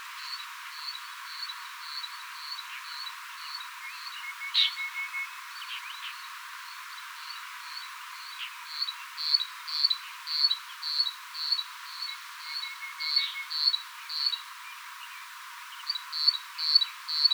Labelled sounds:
Russet Bush Warbler (Locustella mandelli)
- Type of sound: song